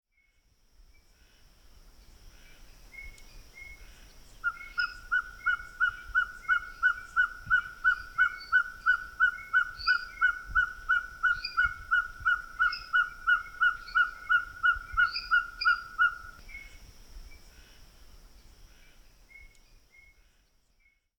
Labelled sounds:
Ferruginous Pygmy Owl (Glaucidium brasilianum)
- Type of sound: song
- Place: Campo Belo do Sul - Santa Catarina State, Brazil
- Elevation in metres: 1017
- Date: 2011-12-14 20:47